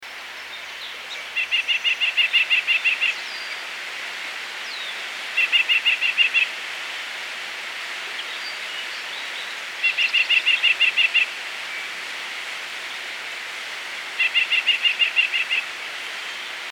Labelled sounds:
White-breasted Nuthatch (Sitta carolinensis)
- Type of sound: song
- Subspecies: carolinensis
- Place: Yampa River Botanic Park, Routt Co, Colorado, United States
- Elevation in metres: 2100
- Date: 2015-04-25 10:26
- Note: Probably same as XC363147